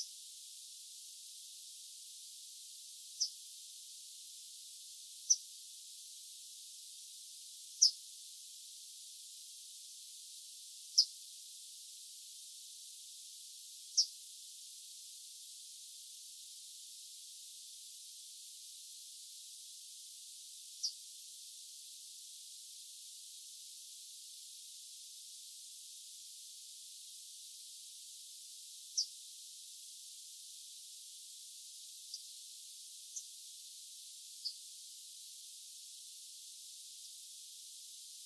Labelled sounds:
Yellowhammer (Emberiza citrinella)
- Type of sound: call